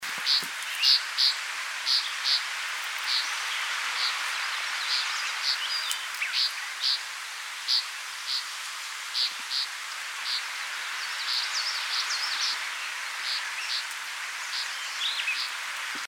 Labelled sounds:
Northern Rough-winged Swallow (Stelgidopteryx serripennis)
- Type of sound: call
- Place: Rt 615 N of Old Mine Rd, Sussex Co., NJ, United States
- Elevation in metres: 100
- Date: 2012-05-13 13:15
- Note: Natural calls in flight from two birds flying over Flatbrook River riparian vegetation